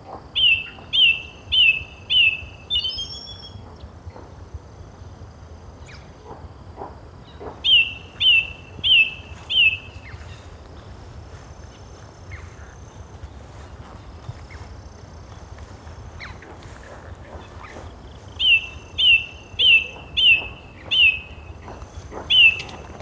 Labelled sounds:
White-collared Blackbird (Turdus albocinctus)
- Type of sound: song